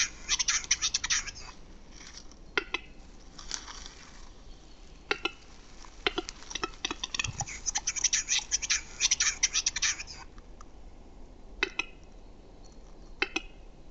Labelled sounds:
Western Capercaillie (Tetrao urogallus)